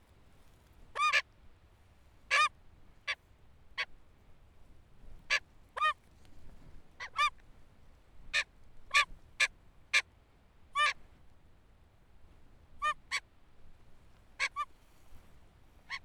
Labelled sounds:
Brown Skua (Stercorarius antarcticus)